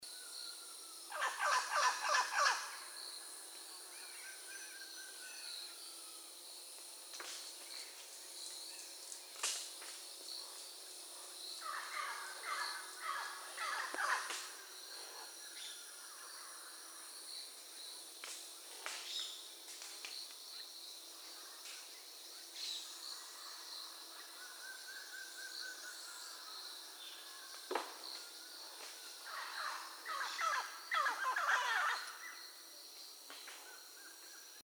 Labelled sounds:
Red-browed Amazon (Amazona rhodocorytha)
- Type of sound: call
- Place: Reserva Sooretama, Espirito Santo, Brazil
- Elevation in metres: 100
- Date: 2006-10-30 07:10